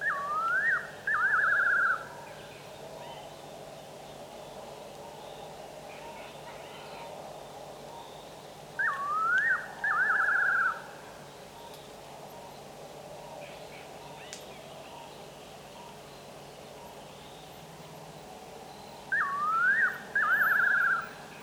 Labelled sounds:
Fiery-necked Nightjar (Caprimulgus pectoralis)
- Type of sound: call